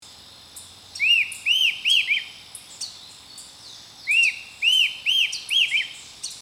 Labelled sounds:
Rufous-tailed Attila (Attila phoenicurus)
- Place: Serra Caçador - Laurentino - Santa Catarina, Brazil
- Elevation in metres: 450
- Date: 2008-12-26 06:30